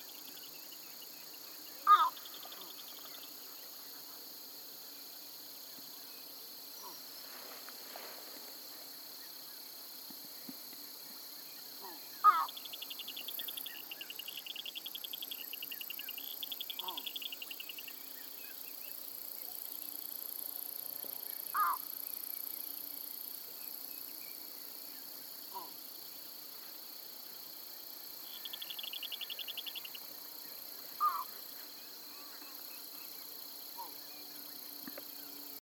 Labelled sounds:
Eurasian Bittern (Botaurus stellaris)
- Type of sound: flight call